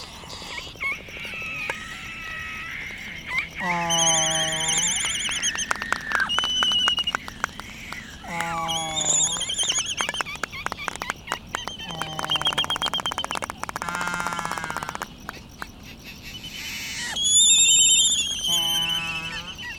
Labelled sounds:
Laysan Albatross (Phoebastria immutabilis)